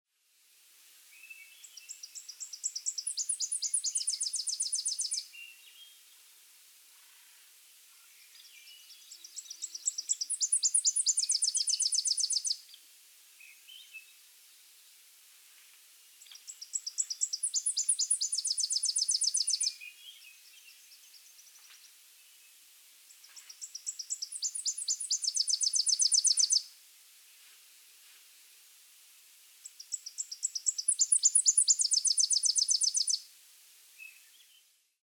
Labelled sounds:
Tennessee Warbler (Leiothlypis peregrina)
- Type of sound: song
- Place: Baie-des-Rochers, Charlevoix-Est, Québec, Canada
- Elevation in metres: 50
- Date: 2014-06-22 08:12
- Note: Singing from treetop. Habitat: mature coniferous forest